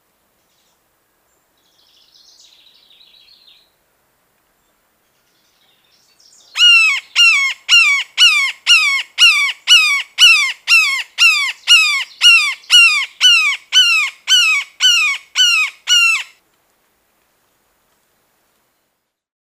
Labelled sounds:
Red-shouldered Hawk (Buteo lineatus)
- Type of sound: call